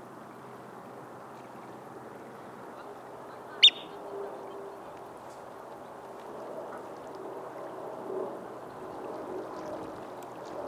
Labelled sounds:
Eurasian Oystercatcher (Haematopus ostralegus)
- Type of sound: call